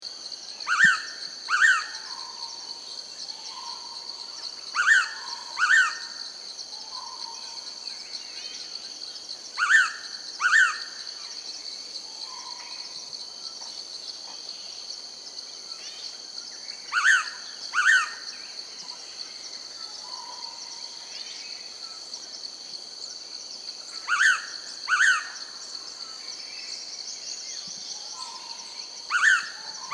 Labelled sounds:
Blue-winged Pitta (Pitta moluccensis)
- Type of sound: song
- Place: Cat Tien National Park, Cochinchina, Vietnam